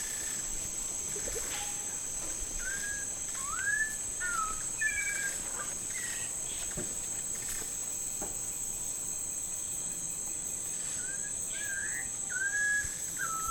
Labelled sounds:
Varzea Thrush (Turdus sanchezorum)
- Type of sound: song